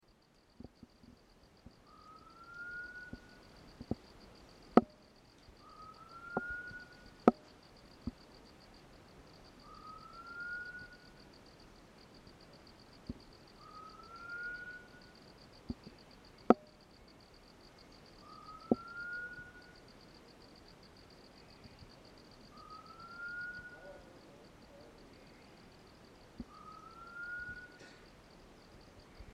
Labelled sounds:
Chestnut-breasted Partridge (Arborophila mandellii)
- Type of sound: call, song
- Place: Mid Elevation, Mishmi Hills, Arunachal Pradesh, India
- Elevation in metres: 1800
- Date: 2019-04-07 15:50